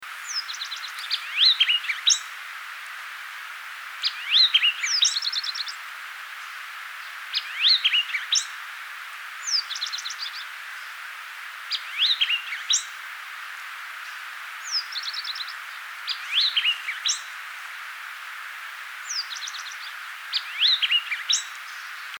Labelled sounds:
Slaty Vireo (Vireo brevipennis)
- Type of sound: song
- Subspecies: browni
- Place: Carretera 175/Tuxtepec-Oaxaca--Km 200-205, Oaxaca, Mexico
- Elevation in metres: 1900
- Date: 2015-03-31 09:57
- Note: Same individual(s) as XC351111, XC351113